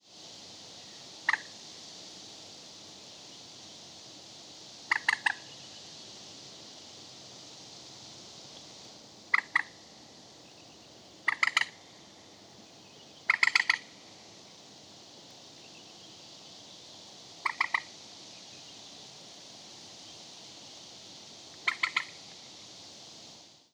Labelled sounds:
Common Moorhen (Gallinula chloropus)
- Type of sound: call
- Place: Nydala, Umeå Municipality, Västerbottens län, Sweden
- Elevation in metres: 40
- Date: 2019-06-02 06:00